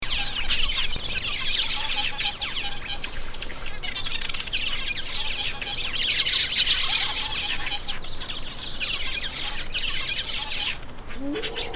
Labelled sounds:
Southern Brown-throated Weaver (Ploceus xanthopterus)
- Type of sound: call
- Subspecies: xanthopterus
- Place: Mvuu, Liwonde, Malawi
- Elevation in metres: 480
- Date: 2015-12-06 16:57